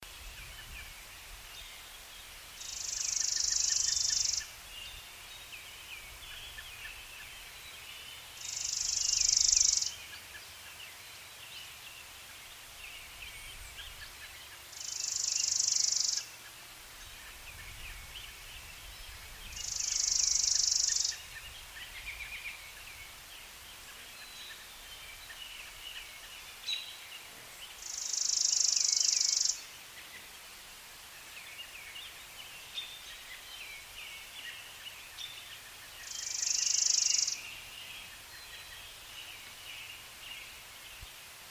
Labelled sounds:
Chipping Sparrow (Spizella passerina)
- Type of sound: call, song
- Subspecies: passerina
- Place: Croton Point Park, Croton-on-Hudson, Westchester County, New York, United States
- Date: 2014-05-04 05:30
- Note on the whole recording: Same bird as in XC177135